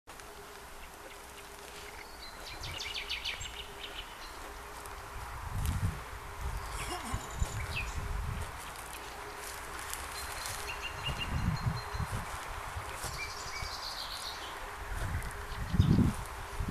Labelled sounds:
Common Nightingale (Luscinia megarhynchos)
- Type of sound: song
- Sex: male
- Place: Gmina Leszno (near Leszno), warszawski zachodni, mazowieckie, Poland
- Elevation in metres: 90
- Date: 2018-05-04 20:21